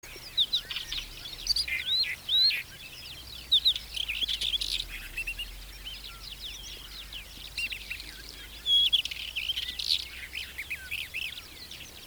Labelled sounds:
Isabelline Wheatear (Oenanthe isabellina)
- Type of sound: call, song
- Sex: male
- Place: Aral District, Kyzylorda Province, Kazakhstan
- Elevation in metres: 100
- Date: 2014-04-29 04:00